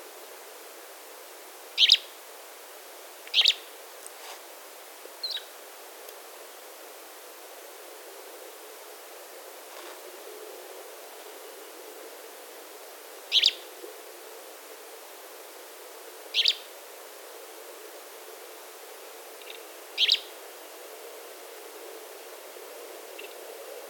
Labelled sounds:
American Grey Flycatcher (Empidonax wrightii)
- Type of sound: song